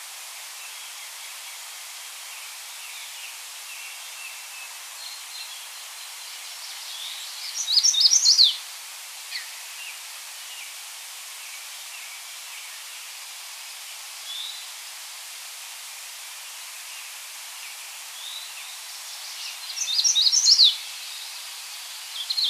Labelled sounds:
Magnolia Warbler (Setophaga magnolia)
- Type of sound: song